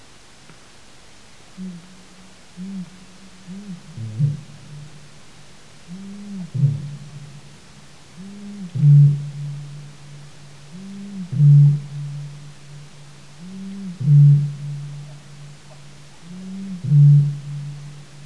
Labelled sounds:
Eurasian Bittern (Botaurus stellaris)
- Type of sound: call, song
- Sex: male
- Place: Gmina Jastrowie (near Budy-Folwark), Złotów County, Greater Poland Voivodeship, Poland
- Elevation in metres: 110
- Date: 2022-04-26 03:53
- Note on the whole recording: Rozlewisko rzeki Płytnicy, silnie zarastające osoką aloesowatą (Stratiotes aloides). Back swamp with water aloe in Plytnica river valley